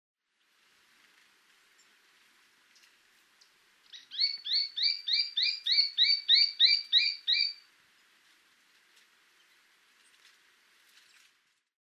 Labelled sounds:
Rufous Spinetail (Synallaxis unirufa)
- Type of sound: call
- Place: Chamicero del Perijá Proaves Reserve, Cesar, Colombia
- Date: 2021-11-10 08:30